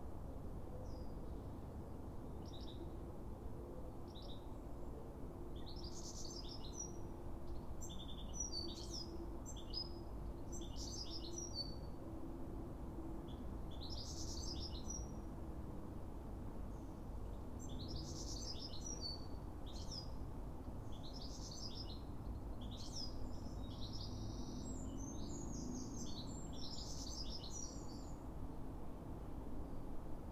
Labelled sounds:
European Goldfinch (Carduelis carduelis)